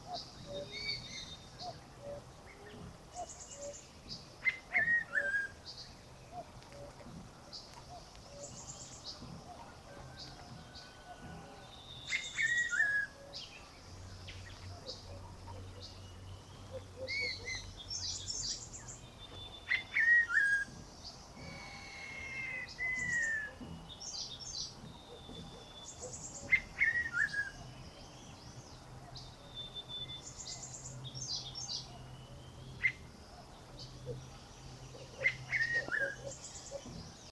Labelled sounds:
Grey-sided Laughingthrush (Pterorhinus caerulatus)